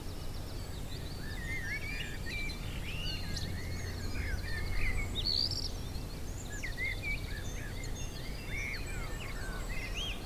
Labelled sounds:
Black Redstart (Phoenicurus ochruros)
- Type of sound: song
- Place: Nieuwvliet, Sluis, Zeeland, Netherlands
- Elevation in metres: 0
- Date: 2022-06-03 04:58